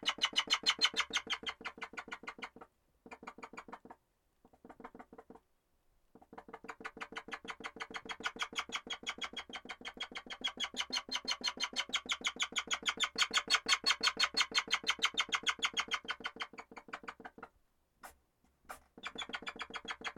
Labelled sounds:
White-chinned Petrel (Procellaria aequinoctialis)